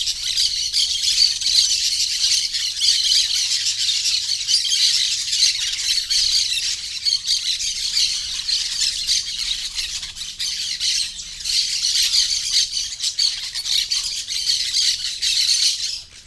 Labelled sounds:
Yellow-chevroned Parakeet (Brotogeris chiriri)
- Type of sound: song